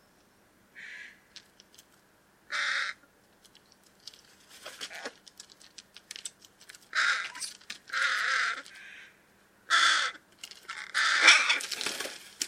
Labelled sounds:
Hooded Crow (Corvus cornix)
- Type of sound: call